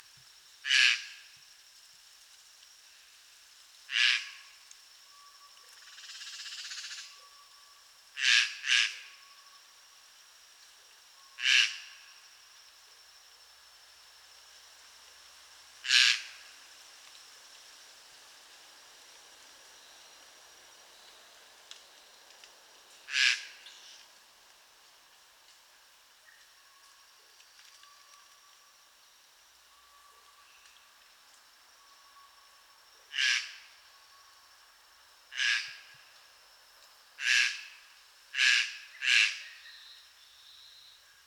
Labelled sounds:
White-throated Magpie-Jay (Calocitta formosa)
- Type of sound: call
- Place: Barra Copalita, Santa María Huatulco, Oaxaca, Mexico
- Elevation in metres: 110
- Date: 2021-12-01 07:30